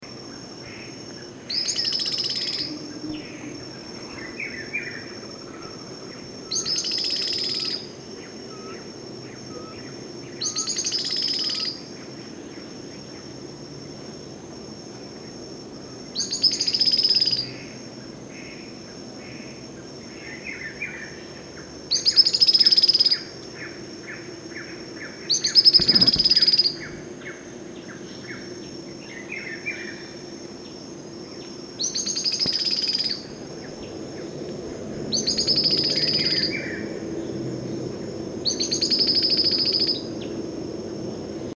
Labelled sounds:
White-lored Tyrannulet (Ornithion inerme)
- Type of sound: alarm call
- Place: Parauapebas, Pará, Brazil
- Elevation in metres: 700
- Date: 2019-04-25 07:00